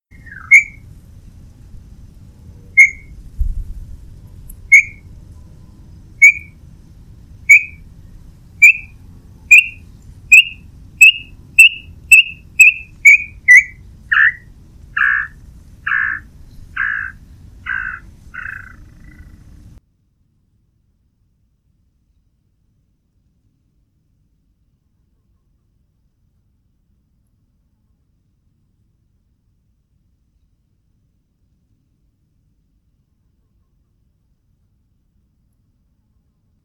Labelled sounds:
Small-billed Tinamou (Crypturellus parvirostris)
- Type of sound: song
- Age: adult
- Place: Maceió, Maceió, State of Alagoas, Brazil
- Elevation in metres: 100
- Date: 2020-08-27 16:30